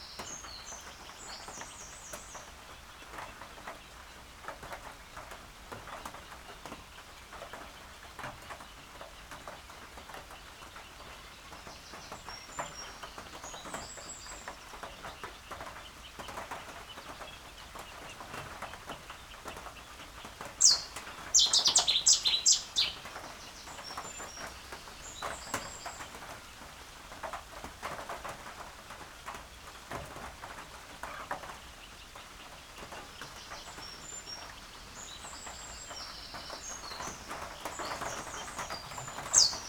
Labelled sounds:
Cetti's Warbler (Cettia cetti)
- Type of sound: song